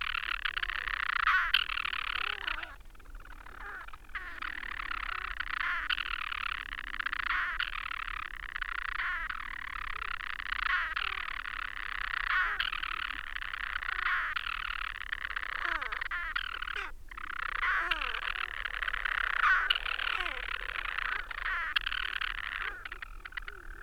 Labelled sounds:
European Storm Petrel (Hydrobates pelagicus)
- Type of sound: song